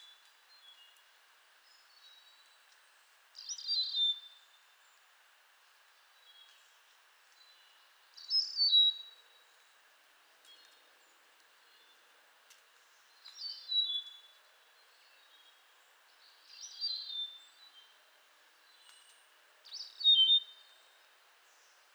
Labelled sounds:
Russet Nightingale-Thrush (Catharus occidentalis)
- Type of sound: song